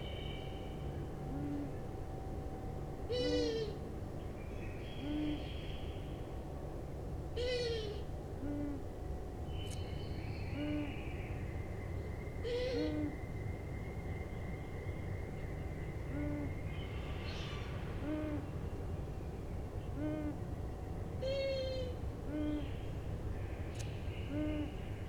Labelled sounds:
Long-eared Owl (Asio otus)